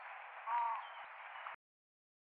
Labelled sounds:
Great Crested Grebe (Podiceps cristatus)
- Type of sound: call
- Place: Arrondissement de Fougères-Vitré (near Champeaux), Ille-et-Vilaine, Brittany, France
- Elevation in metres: 60
- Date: 2023-02-18 14:00